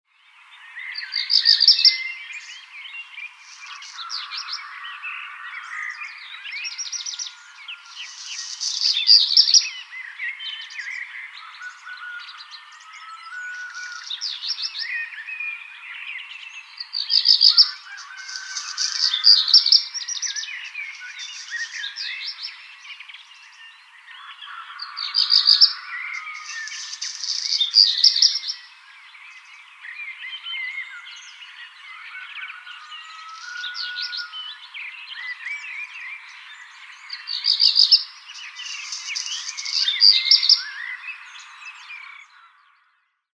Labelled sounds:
Black Redstart (Phoenicurus ochruros)
- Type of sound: song
- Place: Gmina Cyców, łęczyński, Lubelskie, Poland
- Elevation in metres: 170
- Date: 2021-05-15 02:00